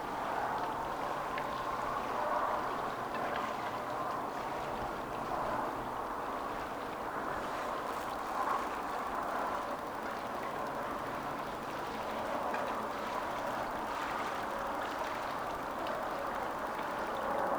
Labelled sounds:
American Coot (Fulica americana)
- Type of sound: call